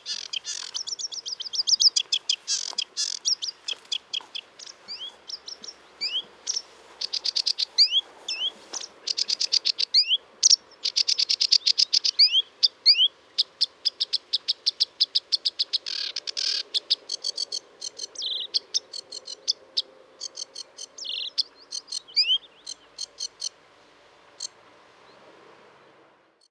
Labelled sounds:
Sedge Warbler (Acrocephalus schoenobaenus)
- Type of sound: song